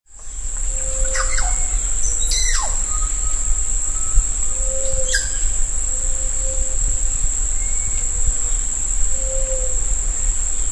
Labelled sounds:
Band-tailed Oropendola (Cacicus latirostris)
- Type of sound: call?
- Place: Muyuna Lodge, Loreto, Peru
- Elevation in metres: 120
- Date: 2010-06-08 13:25
- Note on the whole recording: 2 birds in river edge forest